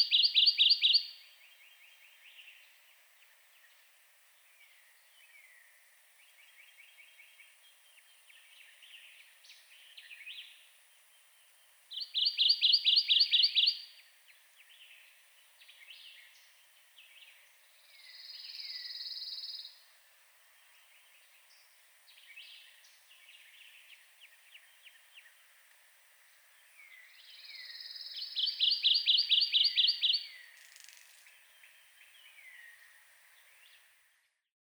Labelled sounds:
Kentucky Warbler (Geothlypis formosa)
- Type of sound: song